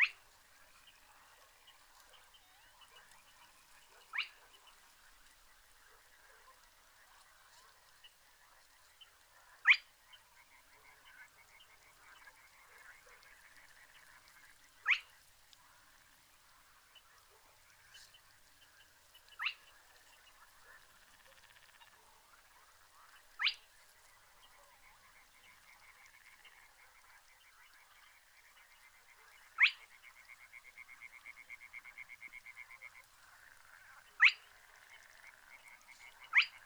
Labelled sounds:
Spotted Crake (Porzana porzana)
- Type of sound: song